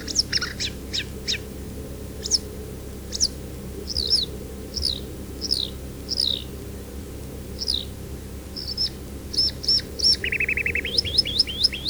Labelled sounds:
Marsh Warbler (Acrocephalus palustris)